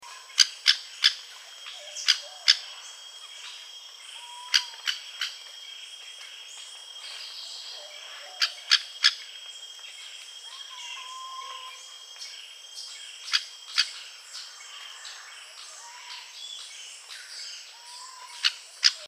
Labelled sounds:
Red-crowned Ant Tanager (Habia rubica)
- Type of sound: call
- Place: Brazil Cristalino Jungle Lodge, MT, Brazil
- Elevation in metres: 250
- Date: 2009-09-10 17:20